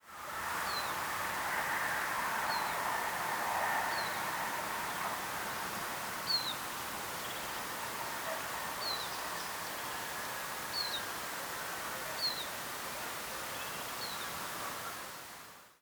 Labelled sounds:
Eurasian Siskin (Spinus spinus)
- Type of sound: flight call
- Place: Mata Nacional das Dunas de Vila Real de Santo António (near Vila Real de Santo António), Vila Real de Santo António, Faro, Portugal
- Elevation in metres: 0
- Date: 2020-01-05 09:05
- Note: Recorder: Zoom H1n. Windscreen: Zoom WSU-1 Editing: Audacity (High-pass filter 2500Hz/6dB, sound normalized to -3dB)